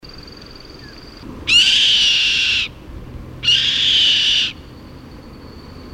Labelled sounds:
Grey-backed Hawk (Pseudastur occidentalis)
- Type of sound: flight call
- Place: El Oro: Reserva Buenaventura 9 km WNW Piñas, Ecuador
- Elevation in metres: 900
- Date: 1991-11-16 7:35